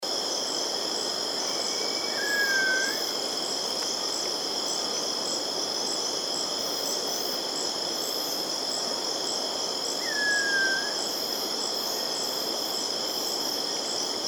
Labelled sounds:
Blyth's Frogmouth (Batrachostomus affinis)
- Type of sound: call
- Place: Dong Nai, Tân Phú, Đồng Nai, Vietnam
- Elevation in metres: 120
- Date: 2018-03-23 04:30